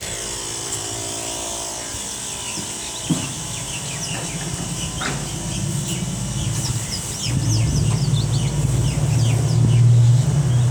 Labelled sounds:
Common Myna (Acridotheres tristis)
- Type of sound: call, song
- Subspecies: tristis
- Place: Collins St at Botany Rd (near Beaconsfield), Council of the City of Sydney, New South Wales, Australia
- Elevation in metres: 10
- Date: 2020-04-17 14:00